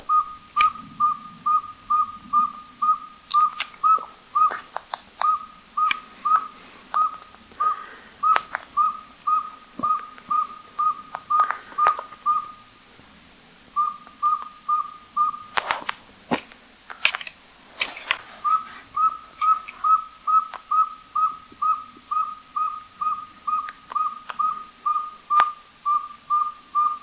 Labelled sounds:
Northern Saw-whet Owl (Aegolius acadicus)
- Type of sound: call
- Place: Grandview Campground, White Mountains, Inyo County, California, United States
- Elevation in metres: 2600
- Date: 2017-11-23 18:30